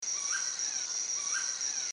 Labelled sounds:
Waved Woodpecker (Celeus undatus)
- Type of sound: song
- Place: Ome Ecological Station, Purite River, Amazonas dep. 70 Km N of Leticia, Colombia
- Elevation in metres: 110
- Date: 2009-08-13 06:20